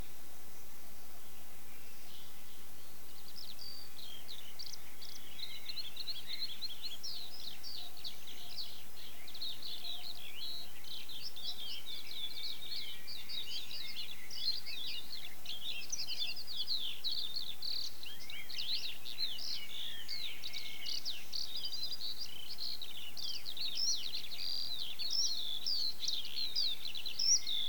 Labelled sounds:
Eurasian Skylark (Alauda arvensis)
- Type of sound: song
- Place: Santa Coloma de Queralt, Catalunya, Spain
- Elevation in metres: 700
- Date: 2023-05-07 05:30